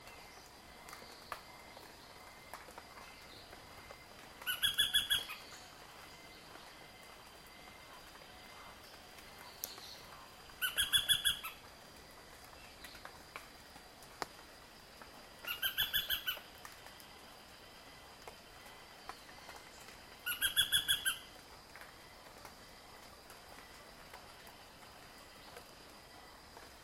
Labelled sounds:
Narino Tapaculo (Scytalopus vicinior)
- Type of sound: song?
- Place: RNA Las Tangaras, Choco, Colombia
- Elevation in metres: 1860
- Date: 2011-02-06 7:53